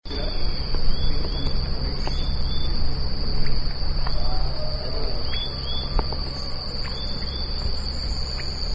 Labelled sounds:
Velvet-fronted Euphonia (Euphonia concinna)
- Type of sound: song
- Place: Vereda Cumaca, Municipio de Tibacuy, Cundinamarca, Colombia
- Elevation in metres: 1510
- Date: 2010-01-02 07:00